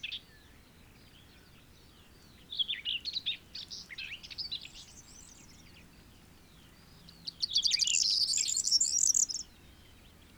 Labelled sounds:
Corn Bunting (Emberiza calandra)